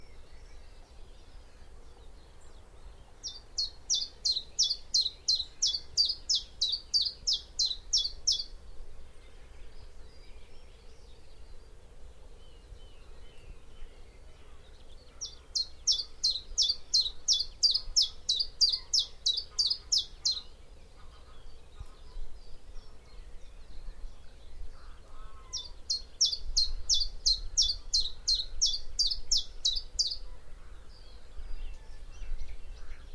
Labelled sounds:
Common Chiffchaff (Phylloscopus collybita)
- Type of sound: song
- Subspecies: collybita
- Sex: male
- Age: adult
- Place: Great Britain (near Great Massingham), Norfolk, England, United Kingdom
- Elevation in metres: 80
- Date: 2020-04-24 06:30